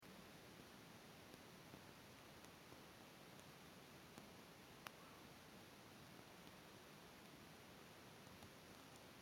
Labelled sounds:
Eurasian Bittern (Botaurus stellaris)
- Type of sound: nocturnal flight call
- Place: Kalmar, Kalmar län, Sweden
- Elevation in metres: 70
- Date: 2021-03-17 19:30
- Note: Migration NW during a calm night. Flying over a forest. 4-5 calls were heard, one minute between calls